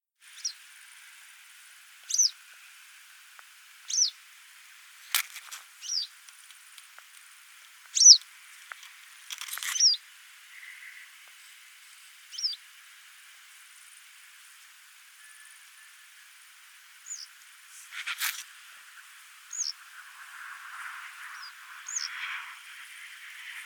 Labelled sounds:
Western Yellow Wagtail (Motacilla flava)
- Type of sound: call
- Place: Tubize, Belgium
- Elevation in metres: 100
- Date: 2019-07-16 17:30
- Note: Traitement : légère amplification et High pass filter dans Audacity Habitat : Milieu agricole, culture de pomme de terre et de froment